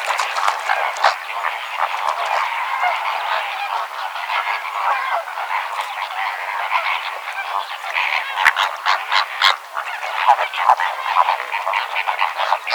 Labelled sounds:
Greater Flamingo (Phoenicopterus roseus)